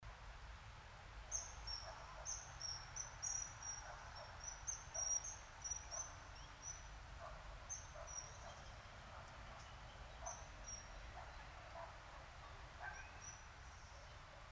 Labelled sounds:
Common Kingfisher (Alcedo atthis)
- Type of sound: call, flight call
- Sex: female, male
- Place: Córdoba, Córdoba, Andalucía, Spain
- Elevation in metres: 90
- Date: 2018-01-01